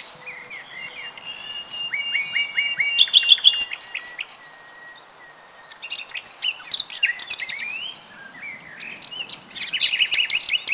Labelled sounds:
Common Nightingale (Luscinia megarhynchos)
- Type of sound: song